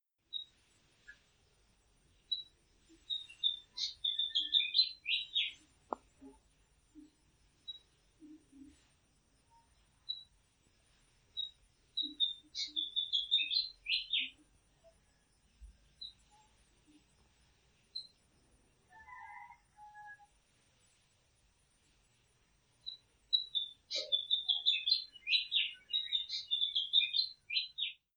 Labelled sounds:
Philippine Pied Fantail (Rhipidura nigritorquis)
- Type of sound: song
- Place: CPAC, Murcia, Negros Occidental, Western Visayas, Philippines
- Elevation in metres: 220
- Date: 2016-03-04 06:30
- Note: This graceful bird was singing on a tree